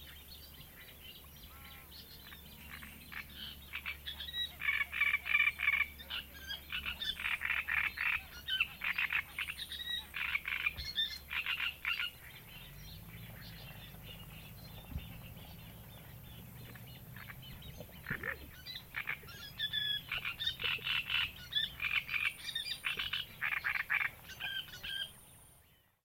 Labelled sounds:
Great Reed Warbler (Acrocephalus arundinaceus)
- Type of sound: song